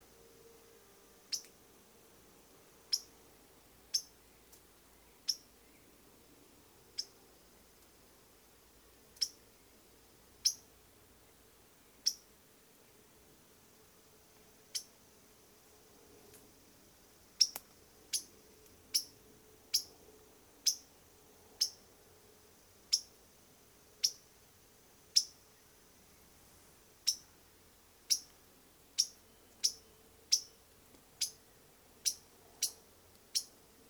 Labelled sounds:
River Warbler (Locustella fluviatilis)
- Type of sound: alarm call
- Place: Neretas pagasts, Nereta Municipality, Latvia
- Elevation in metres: 100
- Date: 2017-07-14 21:59